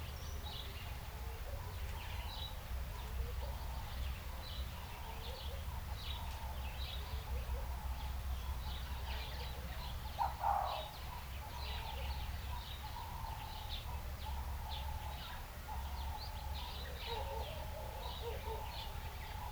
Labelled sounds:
Ring-necked Dove (Streptopelia capicola)
- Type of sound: song